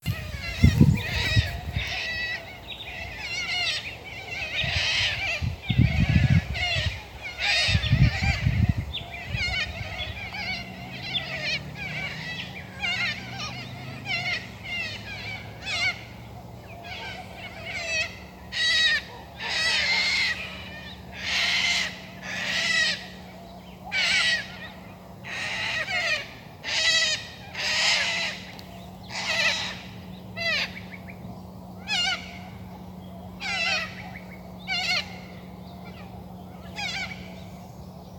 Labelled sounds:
Little Corella (Cacatua sanguinea)
- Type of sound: flight call
- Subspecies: sanguinea
- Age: adult
- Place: Charles Darwin University, Darwin Municipality, Northern Territory, Australia
- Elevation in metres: 10
- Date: 2021-06-23 07:53